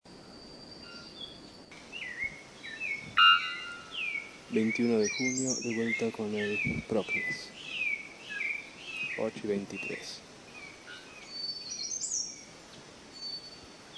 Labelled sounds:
Clay-colored Thrush (Turdus grayi)
- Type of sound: song
- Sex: male
- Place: Monteverde Cloudforest Reserve, Puntarenas, Costa Rica
- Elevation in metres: 1600
- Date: 1987-06-21 09:00
- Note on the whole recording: Songs of a (presumed) male thrush